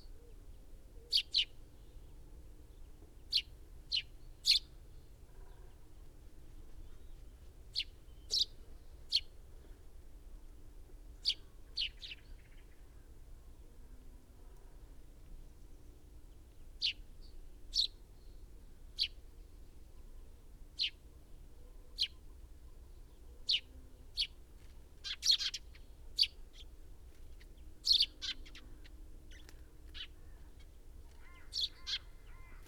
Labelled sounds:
Eurasian Tree Sparrow (Passer montanus)
- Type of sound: call